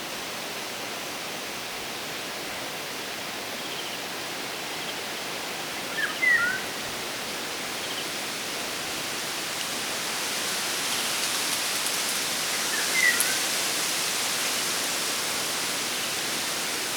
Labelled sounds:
Eurasian Golden Oriole (Oriolus oriolus)
- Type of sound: song